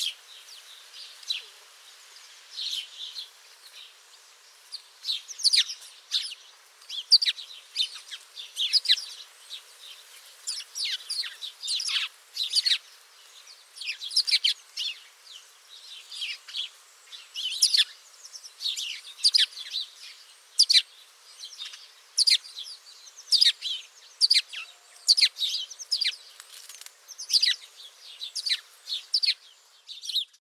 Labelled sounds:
House Sparrow (Passer domesticus)
- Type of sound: call